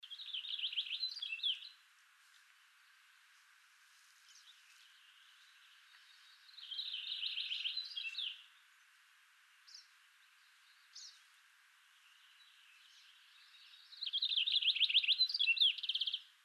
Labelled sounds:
Cassin's Finch (Haemorhous cassinii)
- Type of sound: imitation, song, mimicry/imitation
- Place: Wheeler Peak CG, Great Basin NP, Nevada, United States
- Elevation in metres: 3000
- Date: 2018-06-07 20:09